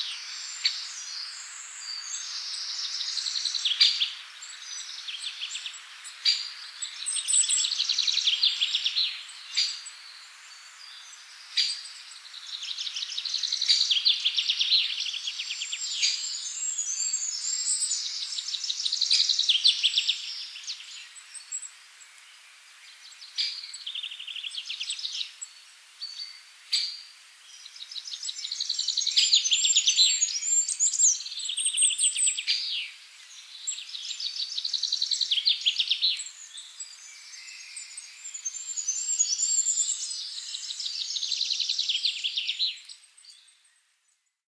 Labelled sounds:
Goldcrest (Regulus regulus)
- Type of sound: song